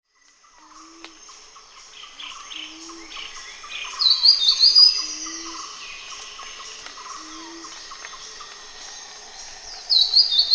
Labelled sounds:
Grey-headed Canary-flycatcher (Culicicapa ceylonensis)
- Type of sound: song
- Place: Danum Valley, Sabah, Borneo, Malaysia
- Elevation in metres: 300